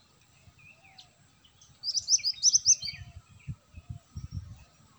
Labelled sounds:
Bar-winged Flycatcher-shrike (Hemipus picatus)
- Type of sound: call
- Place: My House, Ranvi, Ratnagiri, Maharashtra, India
- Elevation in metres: 130
- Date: 2022-08-02 17:00